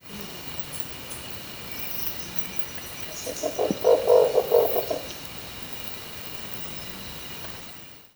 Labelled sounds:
Rusty-barred Owl (Strix hylophila)
- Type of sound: song
- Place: PE Intervales, Ribeirao Grande-SP, São Paulo, Brazil
- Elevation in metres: 950
- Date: 2023-03-10 19:10